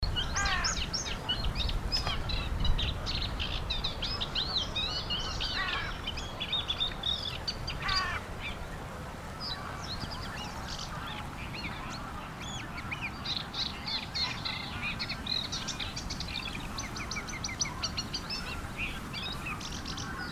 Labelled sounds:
Moustached Warbler (Acrocephalus melanopogon)
- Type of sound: song
- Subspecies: melanopogon
- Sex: male
- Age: adult
- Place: Werkendam, Werkendam, Noord-Brabant, Netherlands
- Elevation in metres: 0
- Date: 2017-03-21 19:33